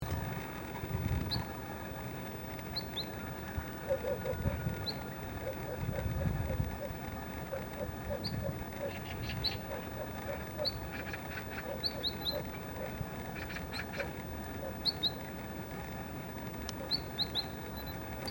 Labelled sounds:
Long-tailed Rosefinch (Carpodacus sibiricus)
- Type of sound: call
- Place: Dandong, Liaoning, China
- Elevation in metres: 100
- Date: 2013-02-05 10:00